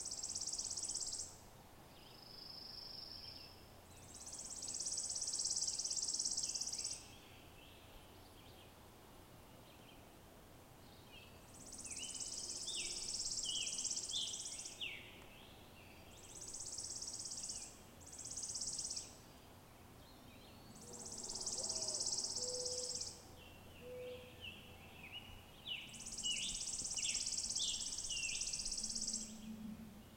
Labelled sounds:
Chipping Sparrow (Spizella passerina)
- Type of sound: song